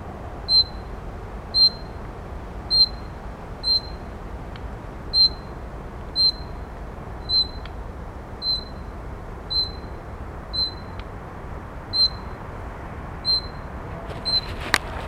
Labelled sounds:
Thrush Nightingale (Luscinia luscinia)
- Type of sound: alarm call